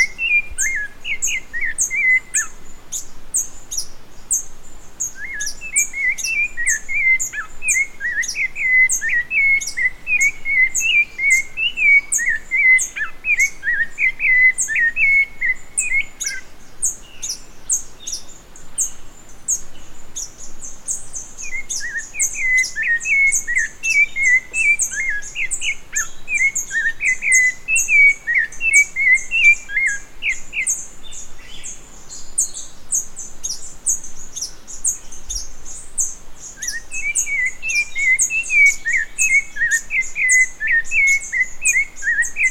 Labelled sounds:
Rufous-bellied Thrush (Turdus rufiventris)
- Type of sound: song